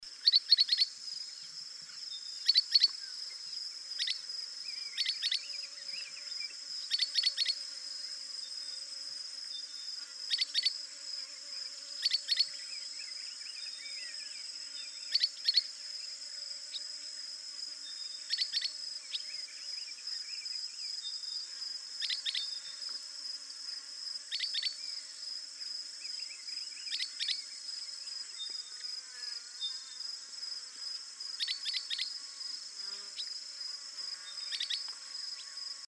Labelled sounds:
Stout Cisticola (Cisticola robustus)
- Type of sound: call
- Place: Kalwelwa (main forst), Northwestern Province, Zambia
- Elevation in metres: 1400
- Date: 2021-12-11